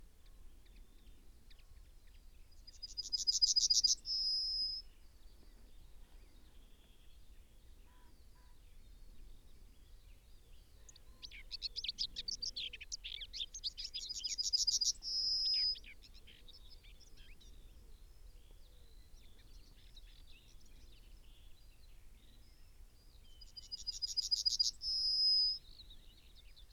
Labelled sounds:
Yellowhammer (Emberiza citrinella)
- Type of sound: song
- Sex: male
- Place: Ryedale District (near Helperthorpe), North Yorkshire, England, United Kingdom
- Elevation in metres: 90
- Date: 2015-05-15 06:59